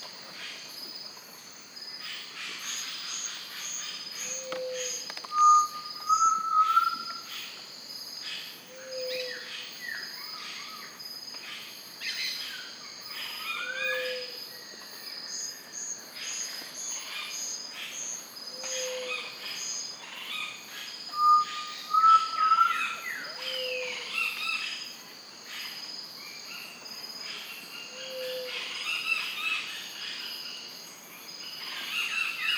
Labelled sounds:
Undulated Tinamou (Crypturellus undulatus)
- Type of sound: song